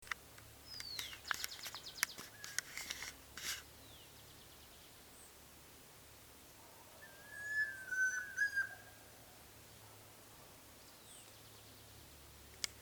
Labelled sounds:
Chestnut-crowned Antpitta (Grallaria ruficapilla)
- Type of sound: song
- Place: Santuario Señor de la Piedra Sopó, Cundinamarca, Colombia
- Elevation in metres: 2600
- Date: 2015-01-12 08:00